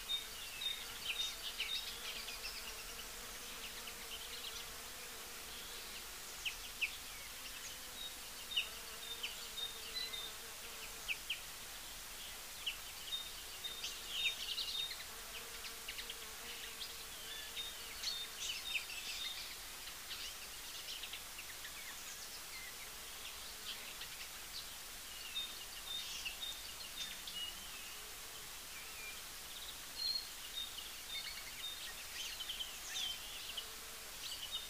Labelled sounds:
Common Linnet (Linaria cannabina)